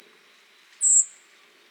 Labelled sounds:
Eyebrowed Thrush (Turdus obscurus)
- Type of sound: flight call
- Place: Road to Teplie Ozera, Irkutsk Oblast, Russian Federation
- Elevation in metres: 480
- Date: 2019-06-19 14:00